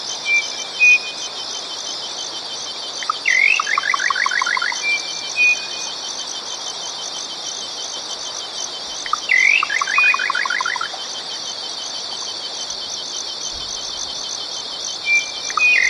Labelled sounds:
Striped Cuckoo (Tapera naevia)
- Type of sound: song